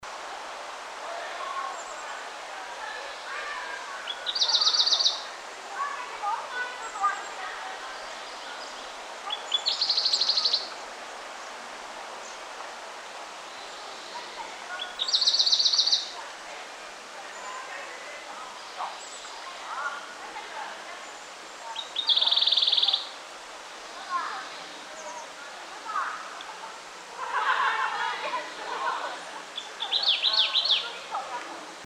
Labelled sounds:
Grey-crowned Warbler (Phylloscopus tephrocephalus)
- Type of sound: song
- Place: Qipanshang National Forest Park, Kunming Shi, Yunnan Sheng, China
- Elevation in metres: 2400
- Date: 2002-06-23 08:05